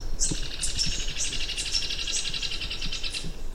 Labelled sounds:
Hairy Woodpecker (Leuconotopicus villosus)
- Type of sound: song
- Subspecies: icastus
- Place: Volcan Nieve, Jalisco, Mexico
- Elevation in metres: 3000
- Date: 2017-01-08 09:00
- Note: wildtronics mono amplified DR05 We guess it's this species